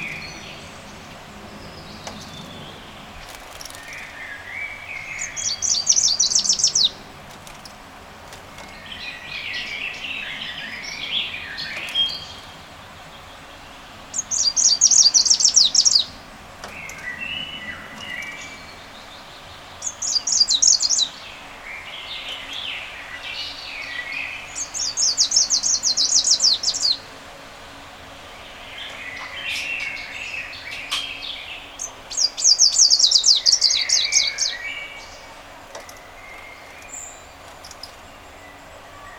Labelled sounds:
Greenish Warbler (Phylloscopus trochiloides)
- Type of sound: song